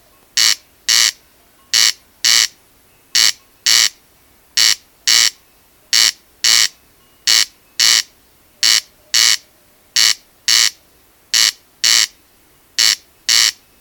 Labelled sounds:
Corn Crake (Crex crex)
- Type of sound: song